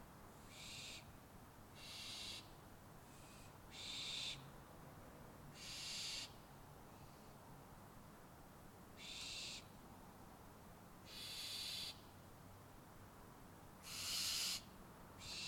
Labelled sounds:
Western Barn Owl (Tyto alba)